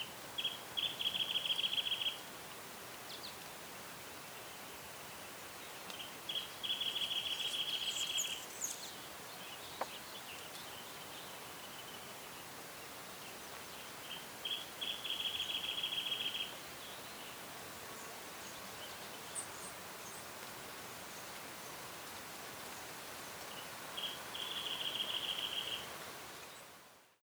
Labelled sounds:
Wrentit (Chamaea fasciata)
- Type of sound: song